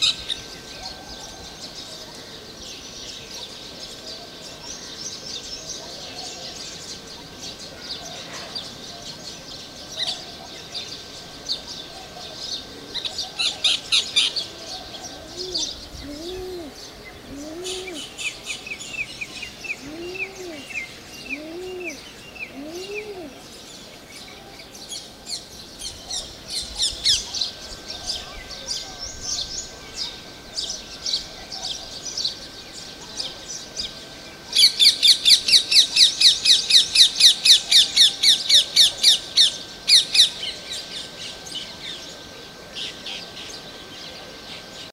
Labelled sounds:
Rose-ringed Parakeet (Psittacula krameri)
- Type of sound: flight call